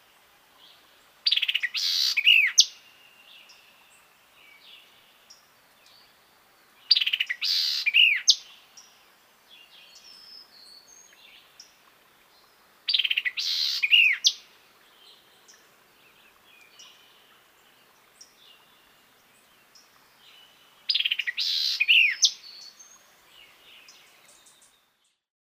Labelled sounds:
White-eyed Vireo (Vireo griseus)
- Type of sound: song